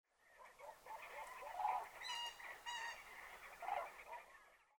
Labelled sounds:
Eurasian Coot (Fulica atra)
- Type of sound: call
- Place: Akcja Siemianowka Bird Ringing Station (near Siemianowka), Podlaskie Voivodeship, Poland
- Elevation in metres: 150
- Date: 2020-09-22 20:00